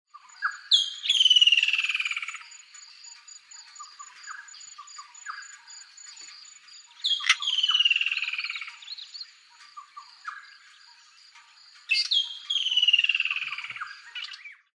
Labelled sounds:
Woodland Kingfisher (Halcyon senegalensis)
- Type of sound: song
- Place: Punda Maria area, Kruger National Park, Limpopo, South Africa
- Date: 2013-02-06 16:00